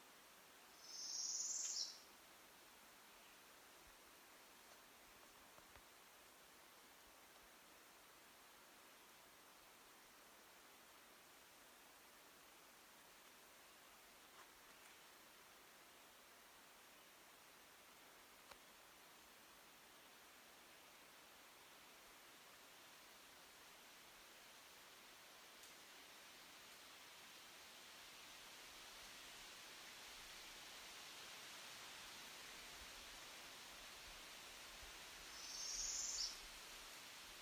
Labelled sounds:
Northern Parula (Setophaga americana)
- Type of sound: song
- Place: Chatham, Carroll County, New Hampshire, United States
- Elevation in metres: 480
- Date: 2017-07-03 12:30